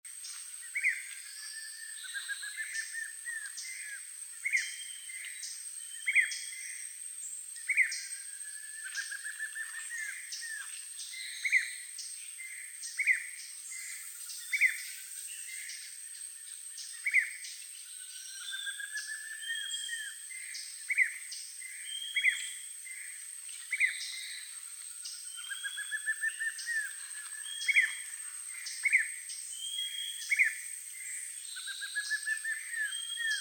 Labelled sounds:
Greyish Mourner (Rhytipterna simplex)
- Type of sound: veper song
- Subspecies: frederici
- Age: adult
- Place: Sadiri Lodge, Bolivia
- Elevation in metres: 900
- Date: 2023-11-07 17:59
- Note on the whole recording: individual no 2, across the road from the other bird recorded (XC861154, better), counter-singing vesper song as the sun went behind the ridge, a half hour before official sunset; not seen; medium in forest